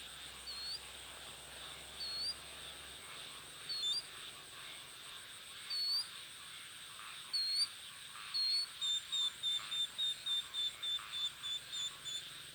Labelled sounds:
Great Stone-curlew (Esacus recurvirostris)
- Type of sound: call
- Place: Vạn Thạnh, Vạn Ninh District, Khánh Hòa, Vietnam
- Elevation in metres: 10
- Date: 2023-02-12 20:00